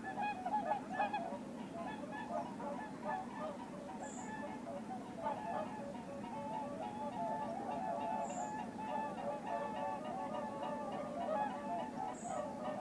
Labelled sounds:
Whooper Swan (Cygnus cygnus)